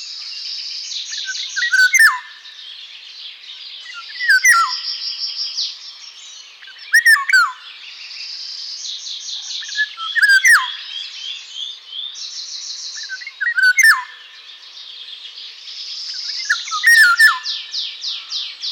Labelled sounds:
Eurasian Golden Oriole (Oriolus oriolus)
- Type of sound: song